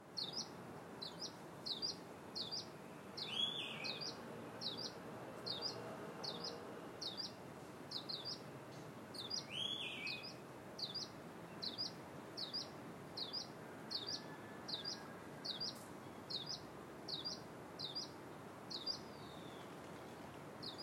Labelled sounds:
Hume's Leaf Warbler (Phylloscopus humei)
- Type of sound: call
- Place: Tel Aviv, Zoological Garden, Israel
- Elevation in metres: 40
- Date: 2017-12-21 16:00
- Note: bird was foraging in a tree and calling; one call doubled the first syllable